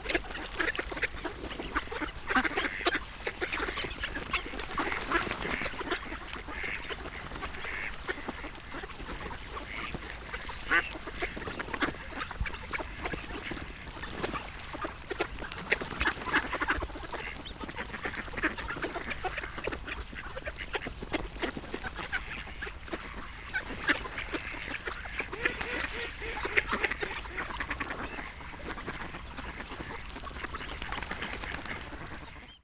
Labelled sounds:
Mallard (Anas platyrhynchos)
- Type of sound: call